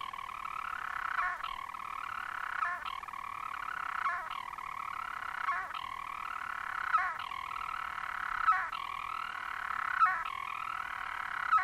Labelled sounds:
European Storm Petrel (Hydrobates pelagicus)
- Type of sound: song